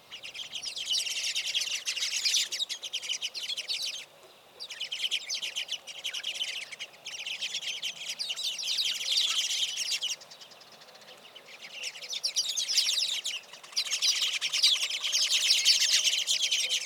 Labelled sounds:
Spanish Sparrow (Passer hispaniolensis)
- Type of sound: call